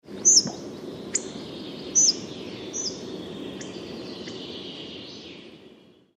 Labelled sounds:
Hawfinch (Coccothraustes coccothraustes)
- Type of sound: call
- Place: Viernheimer Heide, Germany
- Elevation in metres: 97
- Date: 2011-04-23 9:20